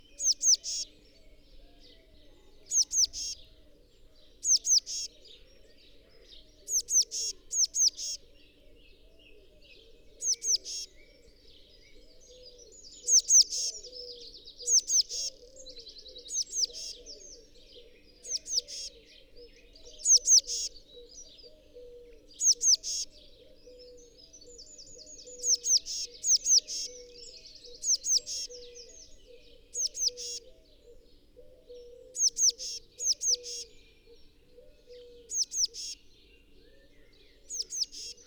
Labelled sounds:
Eurasian Blue Tit (Cyanistes caeruleus)
- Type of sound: call
- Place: Ryedale District (near Helperthorpe), North Yorkshire, England, United Kingdom
- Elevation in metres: 80
- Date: 2016-05-05 05:24